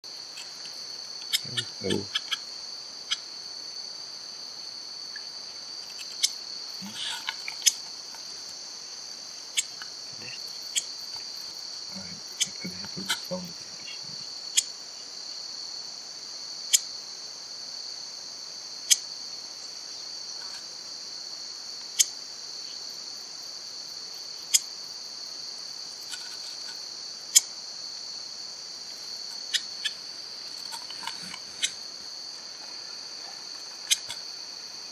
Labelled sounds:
Lesser Grass Finch (Emberizoides ypiranganus)
- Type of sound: song
- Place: Jaquirana, Rio Grande do Sul, Brazil
- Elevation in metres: 800
- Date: 2018-03-06 08:40